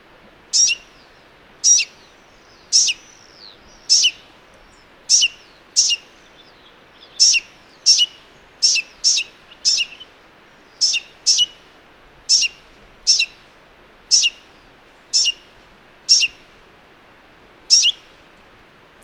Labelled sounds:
Collared Sunbird (Hedydipna collaris)
- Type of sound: call